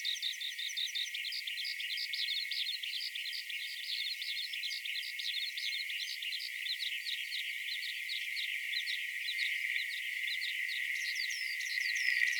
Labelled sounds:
Oriental Skylark (Alauda gulgula)
- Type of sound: song